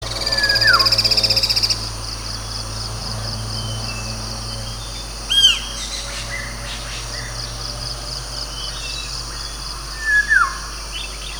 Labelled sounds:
Buff-rumped Woodpecker (Meiglyptes tristis)
- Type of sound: song
- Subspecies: grammithorax
- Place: Banding Dam area, logging road, Perak, Malaysia
- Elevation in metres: 322
- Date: 2010-09-04 08:00
- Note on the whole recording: calling from the very top of an isolated tree